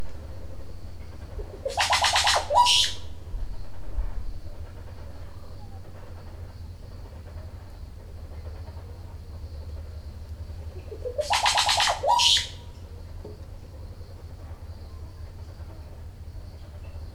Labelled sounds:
Dusky-green Oropendola (Psarocolius atrovirens)
- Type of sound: song
- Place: Coroico, La Paz, BO, Bolivia
- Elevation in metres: 1800
- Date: 2005-11-17 09:23
- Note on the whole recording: track T448. Habitat: Garden. Weather: Clear, cool. Perch height: 5m. Distance to observer: 7m. Id-ed by: Voice+sight. Sex of main vocalizer: M. Number vocalizing: 1